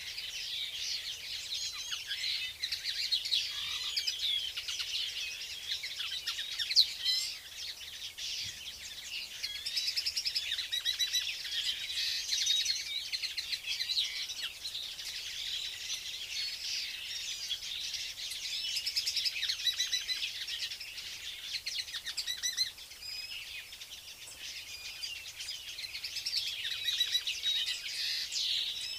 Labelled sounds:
Common Linnet (Linaria cannabina)